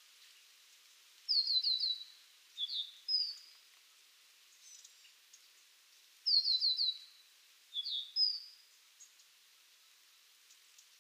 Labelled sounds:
West Mexican Euphonia (Euphonia godmani)
- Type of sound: call